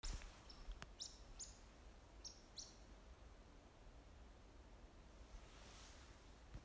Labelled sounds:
Eurasian Woodcock (Scolopax rusticola)
- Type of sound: call
- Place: Uppsala, Uppsala län, Sweden
- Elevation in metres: 40
- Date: 2020-03-18 19:00